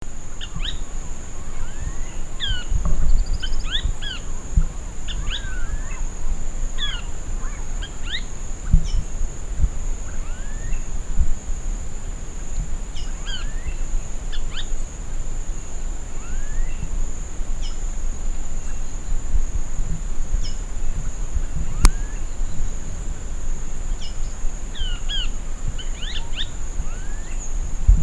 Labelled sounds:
Plain-crowned Spinetail (Synallaxis gujanensis)
- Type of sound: song
- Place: Ramal Seringal Cachoeira, Xapuri, Acre, Brazil
- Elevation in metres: 260
- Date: 2013-06-22 07:00